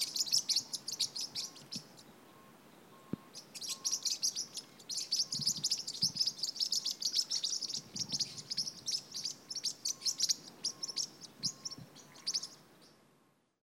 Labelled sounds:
Pacific Parrotlet (Forpus coelestis)